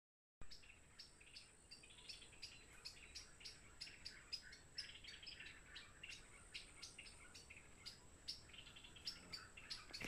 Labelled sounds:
Western Bluebill (Spermophaga haematina)
- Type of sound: call
- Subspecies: haematina
- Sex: male
- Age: adult
- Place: Wulki Farm, Careysburg, Montserrado, Liberia
- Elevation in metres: 30
- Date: 2021-01-17 11:19